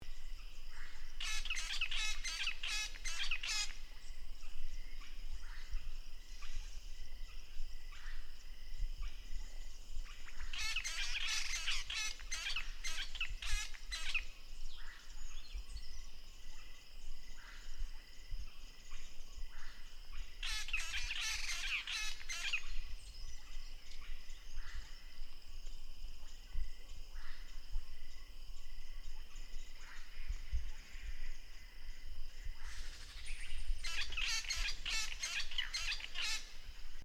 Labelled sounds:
Velvet-mantled Drongo (Dicrurus modestus)
- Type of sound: call
- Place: Rumpi Hills northwest of Dikome Balue, Cameroon
- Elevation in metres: 1400
- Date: 2015-03-21 07:21
- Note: Calls from a bird at the top of a snag in submontane forest. It appeared as though two pairs were in a territorial dispute, and these calls were given between fights